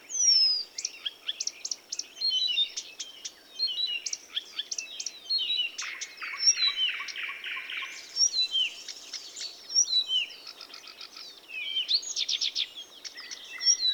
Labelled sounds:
Blyth's Reed Warbler (Acrocephalus dumetorum)